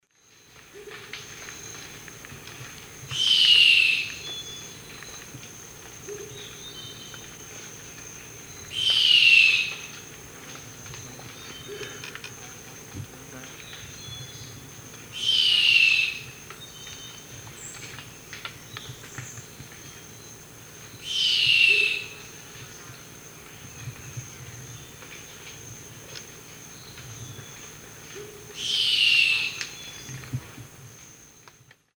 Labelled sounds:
Lita Woodpecker (Piculus litae)
- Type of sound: call
- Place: Esmeraldas: 2.7 km SSE Alto Tambo, Ecuador
- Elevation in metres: 870
- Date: 1997-04-18 08:25